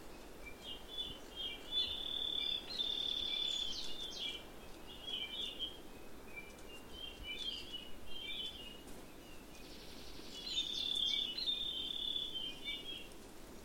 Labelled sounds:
Chestnut-throated Apalis (Apalis porphyrolaema)
- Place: Bufumbira (near Bwanjebe), Wilaya ya Kisoro, Mkoa wa Magharibi, Uganda
- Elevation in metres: 2500
- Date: 2005-11-19 09:00
- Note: No modification. Secondary forest. No exact coordinates